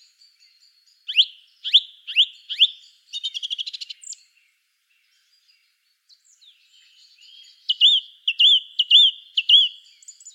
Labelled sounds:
Song Thrush (Turdus philomelos)
- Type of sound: song